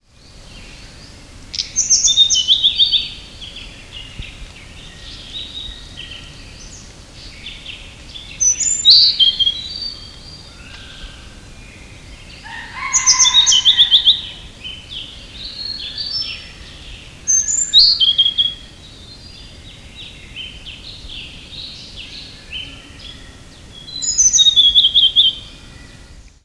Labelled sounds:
Blue-throated Blue Flycatcher (Cyornis rubeculoides)
- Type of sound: song
- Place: Doi Inthanon National Park, KM 13, Thailand
- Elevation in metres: 550
- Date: 1991-03-22